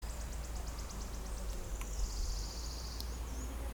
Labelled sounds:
Wood Warbler (Phylloscopus sibilatrix)
- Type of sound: call
- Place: Pretoro, Provincia di Chieti, Abruzzo, Italy
- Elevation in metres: 1600
- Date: 2017-07-02 15:00
- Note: in the mountain forest